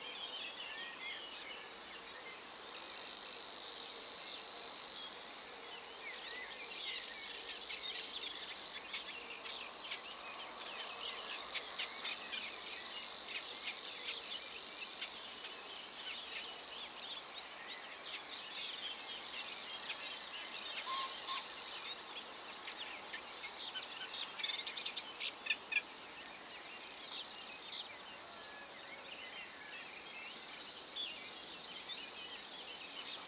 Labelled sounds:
Savi's Warbler (Locustella luscinioides)